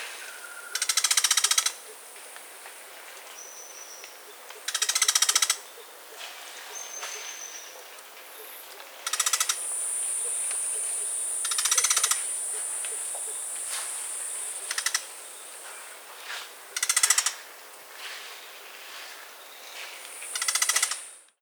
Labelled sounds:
Rufous-and-white Wren (Thryophilus rufalbus)
- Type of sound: alarm call
- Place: Usiacurí, Atlántico, Colombia
- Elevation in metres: 170
- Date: 2018-11-24 10:30